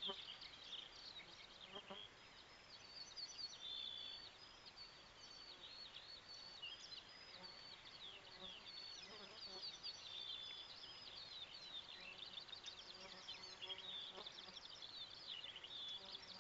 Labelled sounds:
Ortolan Bunting (Emberiza hortulana)
- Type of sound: song